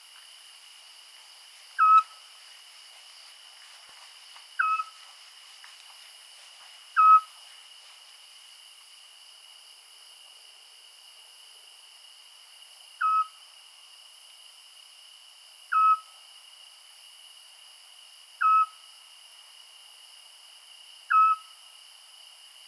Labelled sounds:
Eurasian Scops Owl (Otus scops)
- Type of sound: song